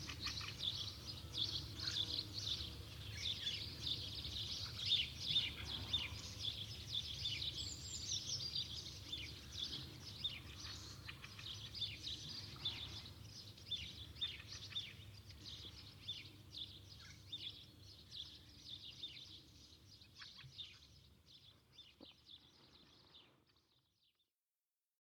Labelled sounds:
Barn Swallow (Hirundo rustica)